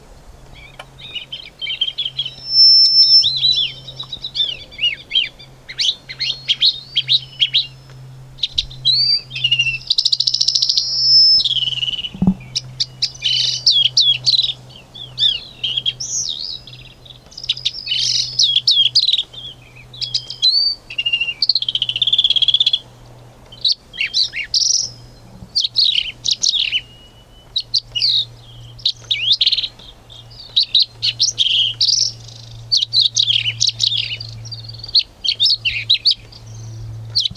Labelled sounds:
Melodious Lark (Mirafra cheniana)
- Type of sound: call, imitation, mimicry/imitation
- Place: Welgevonden farm SE of BFN, Bloemfontein, Free State, South Africa
- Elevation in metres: 1400
- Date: 2022-01-08 10:30